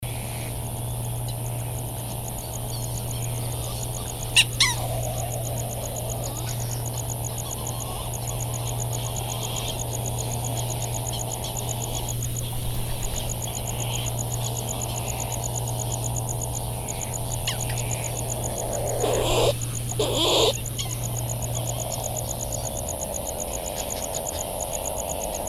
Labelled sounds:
Bonin Petrel (Pterodroma hypoleuca)
- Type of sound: call, flight call, song
- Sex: female, male
- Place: Sand Island Midway Atoll, United States
- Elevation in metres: 10
- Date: 2012-03-13 21:35
- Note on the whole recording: Bonin petrel soundscape ... open mic ... plus cricket ... two of five